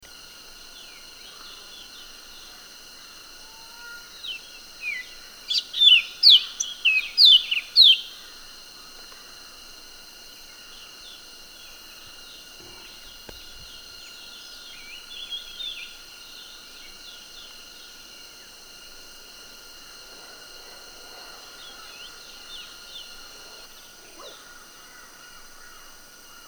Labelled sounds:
Yellow-throated White-eye (Zosterops metcalfii)
- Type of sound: song
- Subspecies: metcalfii
- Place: Isabel Island - 500m sw of Tiratonga village, Solomon Islands
- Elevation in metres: 550
- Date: 2015-09-22 17:30